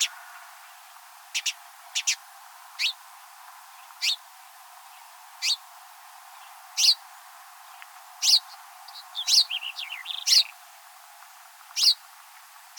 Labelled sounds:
Eurasian Tree Sparrow (Passer montanus)
- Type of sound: call